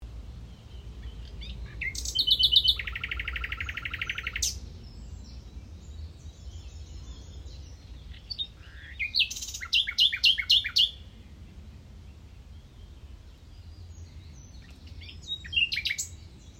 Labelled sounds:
Common Nightingale (Luscinia megarhynchos)
- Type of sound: song
- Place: Arrondissement Halle-Vilvoorde (near Zemst), Vlaams-Brabant, Vlaams Gewest, Belgium
- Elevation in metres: 10
- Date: 2022-05-20 21:30